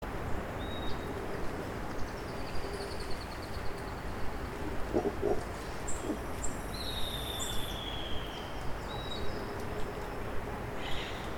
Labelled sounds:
Streak-headed Woodcreeper (Lepidocolaptes souleyetii)
- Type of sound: song
- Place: Provincia de Guanacaste, Costa Rica
- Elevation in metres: 10
- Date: 2017-01-19 07:00